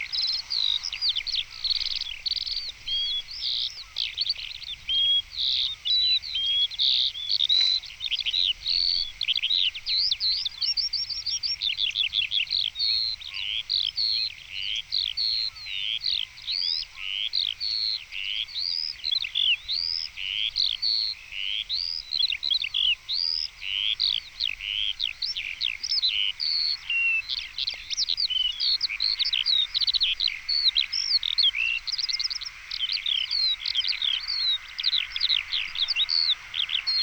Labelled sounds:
Eurasian Skylark (Alauda arvensis)
- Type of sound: song